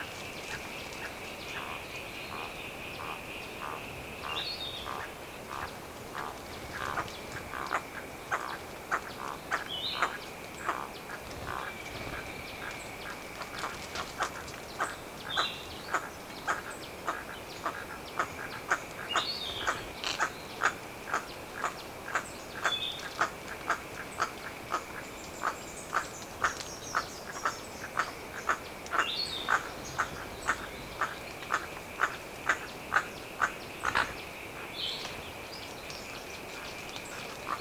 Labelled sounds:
White-throated Toucanet (Aulacorhynchus albivitta)